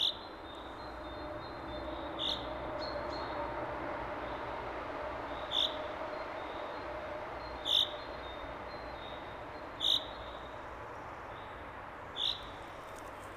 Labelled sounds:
Common Chaffinch (Fringilla coelebs)